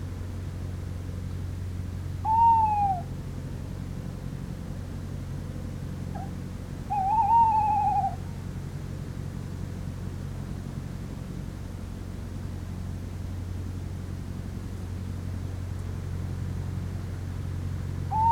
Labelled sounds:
Tawny Owl (Strix aluco)
- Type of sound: song